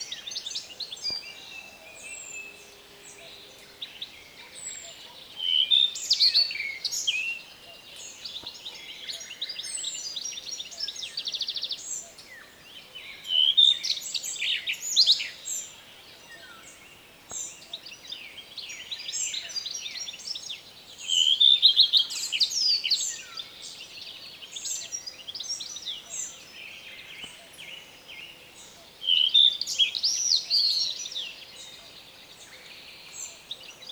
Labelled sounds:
Common Redstart (Phoenicurus phoenicurus)
- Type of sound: song